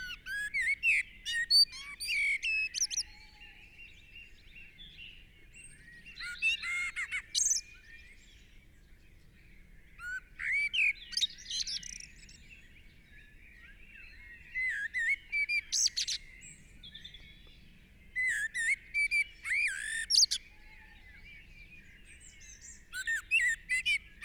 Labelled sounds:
Common Blackbird (Turdus merula)
- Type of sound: song